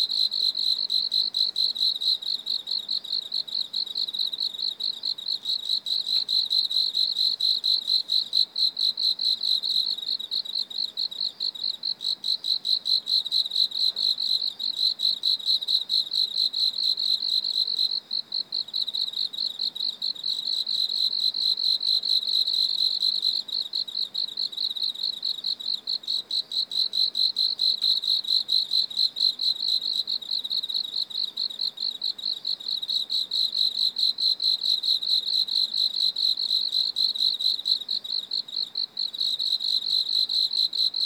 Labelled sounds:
Japanese burrowing cricket (Velarifictorus micado)
- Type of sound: calling song